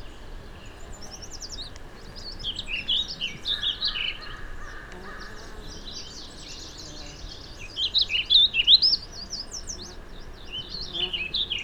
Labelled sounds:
Warbling Vireo (Vireo gilvus)
- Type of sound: song